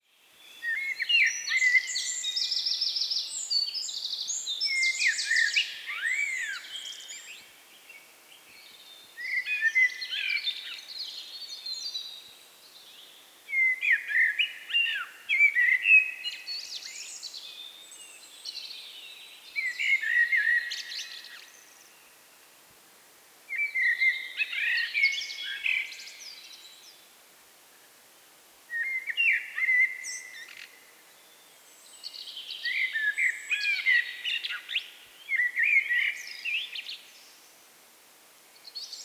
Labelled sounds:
Common Blackbird (Turdus merula)
- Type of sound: song
- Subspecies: merula
- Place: Alleuze, Cantal, Auvergne Rhône-Alpes, France
- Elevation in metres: 850
- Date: 2016-04-09 20:00